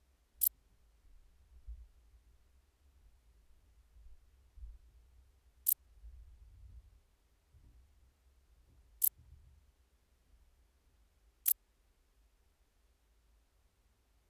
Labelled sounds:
Wartbiter (Decticus verrucivorus)
- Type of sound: calling song
- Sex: male
- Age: adult
- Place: Monte Greco, Italy
- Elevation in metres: 2200
- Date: 1998-08-02
- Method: studio recording
- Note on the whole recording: Calling song, 24-26°C, specimen 4